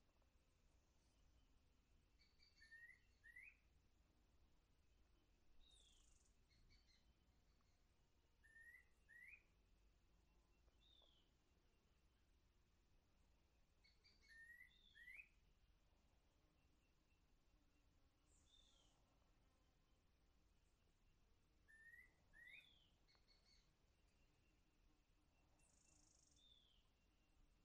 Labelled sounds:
Santa Marta Antpitta (Grallaria bangsi)
- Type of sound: song